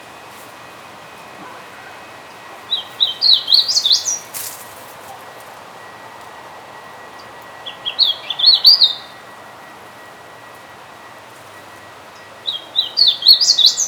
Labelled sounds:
Hooded Warbler (Setophaga citrina)
- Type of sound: song
- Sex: male
- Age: adult
- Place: Fort Collins, Larimer County, Colorado, United States
- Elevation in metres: 1600
- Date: 2020-06-12 11:10
- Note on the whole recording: A vagrant at this location and date. This bird appeared at this location yesterday (6/11/2020). It typically sings typical song early in the morning, and then at midday, sings this alternate song. In this clip, the alternate song includes a soft chip note as its introductory note